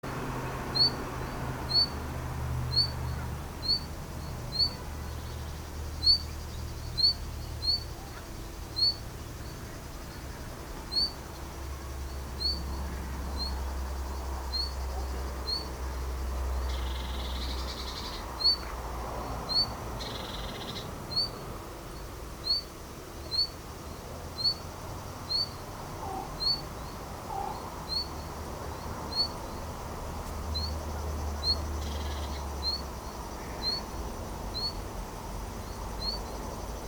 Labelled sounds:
Common Nightingale (Luscinia megarhynchos)
- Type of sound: alarm call
- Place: Alushta, Russian Federation
- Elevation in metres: 160
- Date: 2016-08-05 12:00